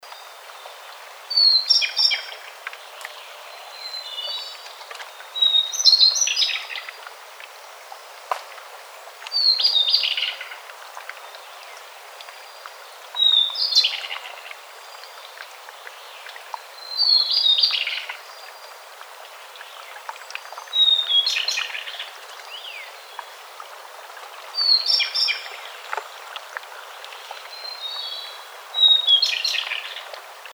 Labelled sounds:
Taiwan Shortwing (Brachypteryx goodfellowi)
- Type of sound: song
- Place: Blue Gate Trail, nr Renai Township, Nantou County, Taiwan
- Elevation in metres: 2200
- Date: 2014-05-07 15:07
- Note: [This taxon is likely to be split as Taiwan Shortwing]